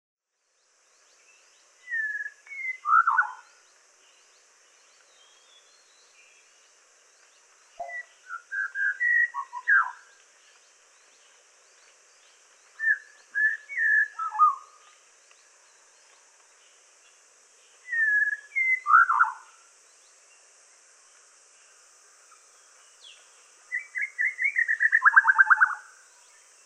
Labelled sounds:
Andaman Shama (Copsychus albiventris)
- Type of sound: song
- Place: Kalatang, South Andaman County, Andaman and Nicobar Islands, India
- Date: 2017-04-22 8:30